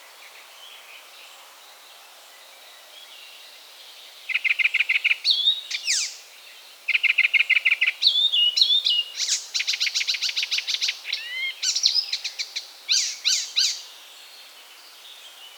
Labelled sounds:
Icterine Warbler (Hippolais icterina)